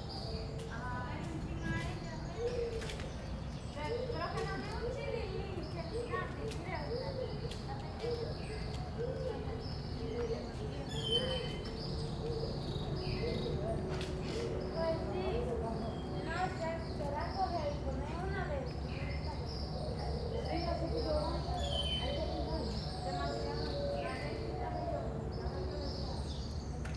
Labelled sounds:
Greater Antillean Grackle (Quiscalus niger)